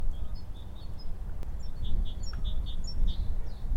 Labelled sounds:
Great Tit (Parus major)
- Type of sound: song
- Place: Baix Camp (near Cambrils), Tarragona, Catalunya, Spain
- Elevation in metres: 30
- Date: 2021-02-05 16:00